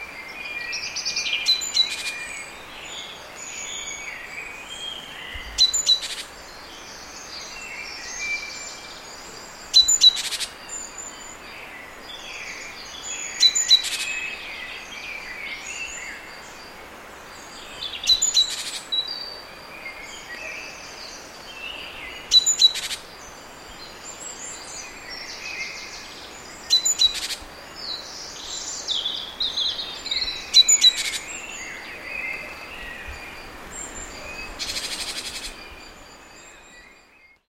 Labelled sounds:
Great Tit (Parus major)